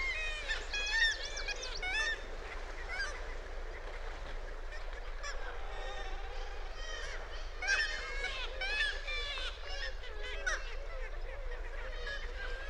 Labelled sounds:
Black-legged Kittiwake (Rissa tridactyla)
- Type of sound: call